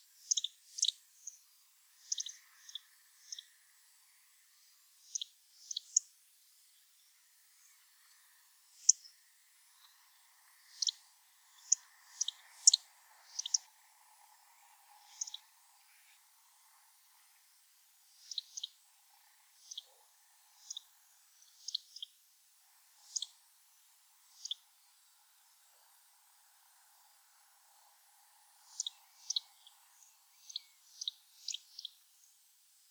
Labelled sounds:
Yellowhammer (Emberiza citrinella)